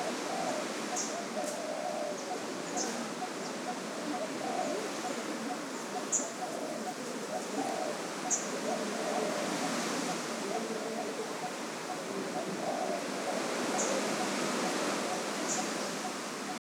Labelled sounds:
Arctic Warbler (Phylloscopus borealis)
- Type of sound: call
- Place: Khao Lak, Phang-nga, Thailand
- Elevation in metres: 20
- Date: 2024-02-02 12:00